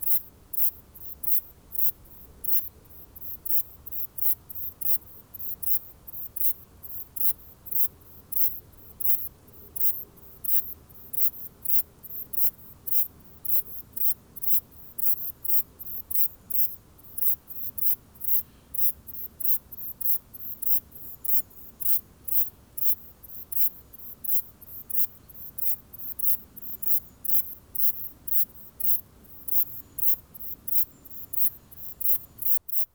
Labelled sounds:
Ephippiger diurnus
- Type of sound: calling song